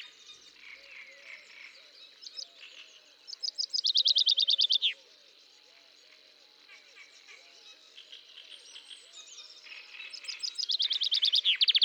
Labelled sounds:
Common Chaffinch (Fringilla coelebs)